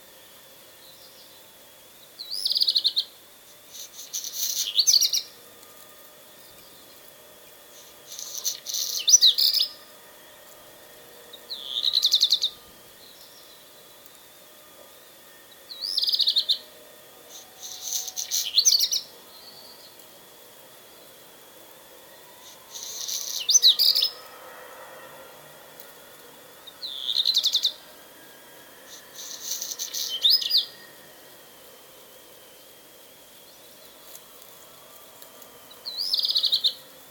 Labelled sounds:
Black Redstart (Phoenicurus ochruros)
- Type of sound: song
- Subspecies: gibraltariensis
- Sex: male
- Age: adult
- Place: Ahigal, Cáceres, Extremadura, Spain
- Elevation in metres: 380
- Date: 2022-04-14 06:30